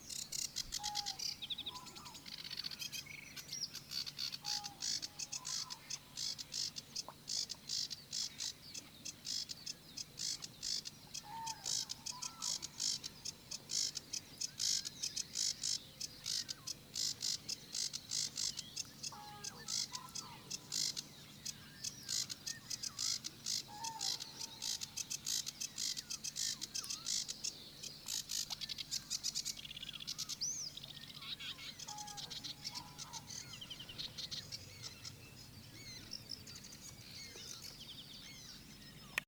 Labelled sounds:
Sedge Warbler (Acrocephalus schoenobaenus)
- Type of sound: song